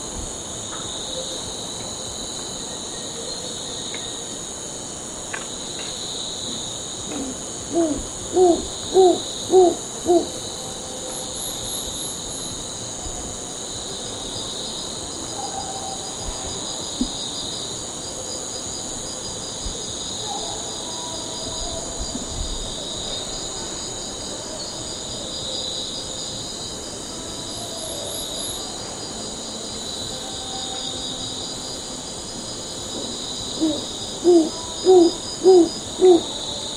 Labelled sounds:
Mottled Owl (Strix virgata)
- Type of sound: song